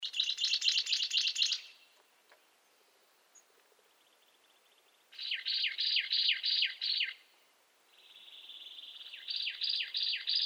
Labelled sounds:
Juniper Titmouse (Baeolophus ridgwayi)
- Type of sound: song
- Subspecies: ridgwayi
- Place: Paradise Cemetery, Chiricahua Mountains, Cochise County, Arizona, United States
- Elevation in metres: 1600
- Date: 2015-05-04 07:26
- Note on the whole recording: This is the third recording; first two were of bird No 1, but there are two birds singing and moving around now, and I am not sure which is the primary bird, and which the second; 3rd of four recordings of these birds as on XC